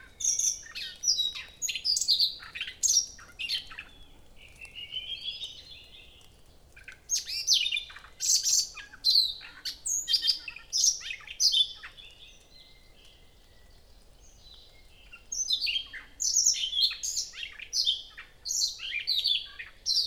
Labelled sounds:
Siberian Rubythroat (Calliope calliope)
- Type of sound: song